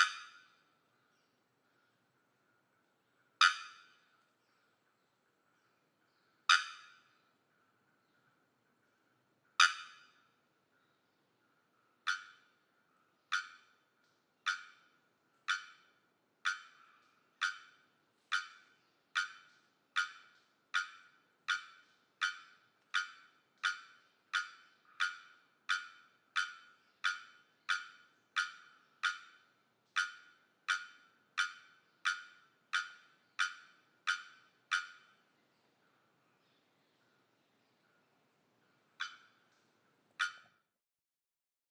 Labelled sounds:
Bearded Bellbird (Procnias averano)
- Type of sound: song